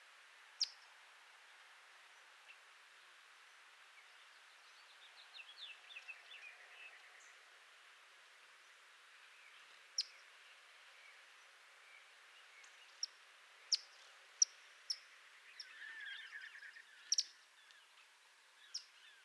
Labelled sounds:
Rivoli's Hummingbird (Eugenes fulgens)
- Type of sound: call